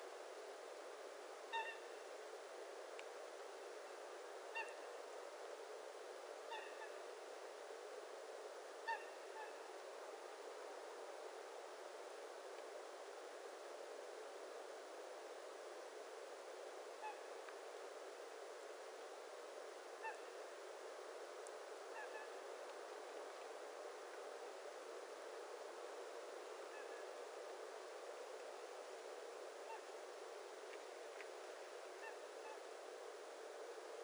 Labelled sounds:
Eurasian Coot (Fulica atra)
- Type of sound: flight call, nocturnal flight call
- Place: Arrondissement de Caen (near Feuguerolles-Bully), Calvados, Normandie, France
- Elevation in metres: 60
- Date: 2024-03-09 01:44